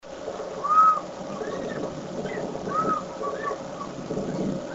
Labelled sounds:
African Fish Eagle (Haliaeetus vocifer)
- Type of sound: song
- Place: Kenya Crescent Island, Lake Naivasha, Kenya
- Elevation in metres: 1900
- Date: 1997-08-19